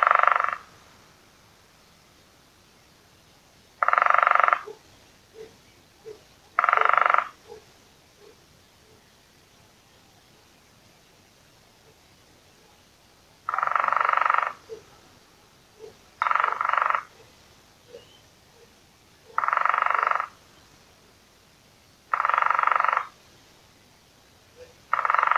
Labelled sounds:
Lesser Spotted Woodpecker (Dryobates minor)
- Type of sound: drumming